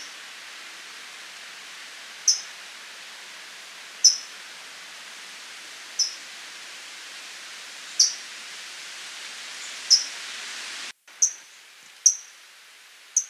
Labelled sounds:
Flavescent Warbler (Myiothlypis flaveola)
- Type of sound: call